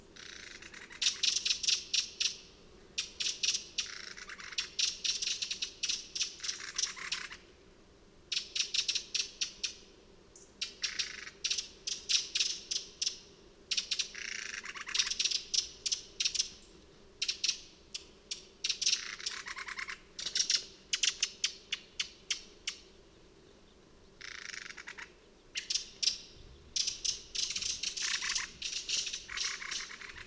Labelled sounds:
Mistle Thrush (Turdus viscivorus)
- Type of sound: alarm call
- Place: Stöcke, Umeå, Västerbottens län, Sweden
- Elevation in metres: 40
- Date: 2018-07-15 07:00